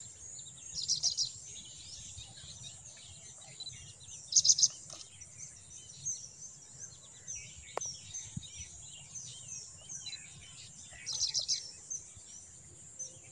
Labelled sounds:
Paddyfield Pipit (Anthus rufulus)
- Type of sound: call, song
- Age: adult
- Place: Mambakkam, Kanchipuram, Tamil Nadu, India
- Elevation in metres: 20
- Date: 2021-03-28 07:30